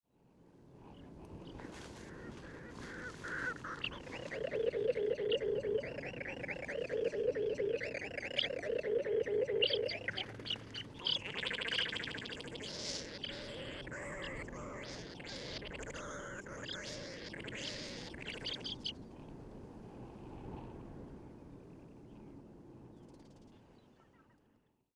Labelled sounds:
Pectoral Sandpiper (Calidris melanotos)
- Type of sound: song
- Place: Barrow, North Slope Borough, Alaska, United States
- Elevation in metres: 0
- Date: 2017-06-14 08:16